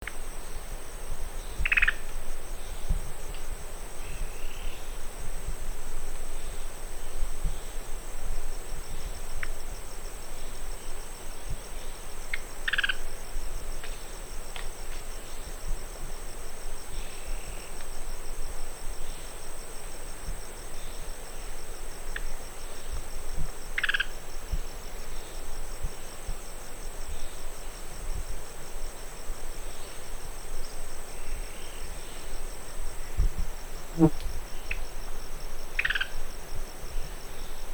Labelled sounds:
Rusty-fronted Tody-Flycatcher (Poecilotriccus latirostris)
- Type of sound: song
- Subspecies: latirostris
- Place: Ramal Seringal Cachoeira, Xapuri, Acre, Brazil
- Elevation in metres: 260
- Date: 2013-06-23 07:00